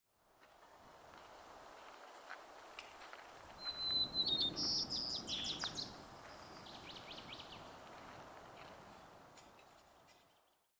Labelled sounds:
White-crowned Sparrow (Zonotrichia leucophrys)
- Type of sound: song
- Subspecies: gambelii
- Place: Denali, Alaska, United States
- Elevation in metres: 800
- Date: 2008-06-08 10:00